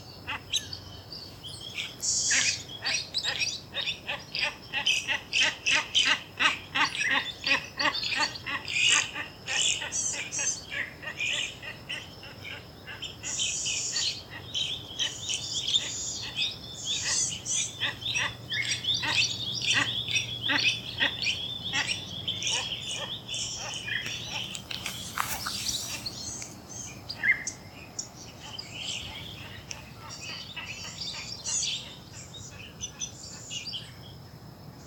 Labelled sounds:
Raja Shelduck (Radjah radjah)
- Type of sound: call
- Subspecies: rufitergum
- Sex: female, male
- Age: adult
- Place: Nightcliff, Darwin Municipality, Northern Territory, Australia
- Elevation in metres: 10
- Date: 2021-11-12 06:33